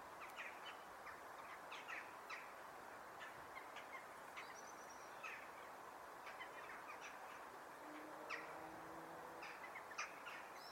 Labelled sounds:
Western Jackdaw (Coloeus monedula)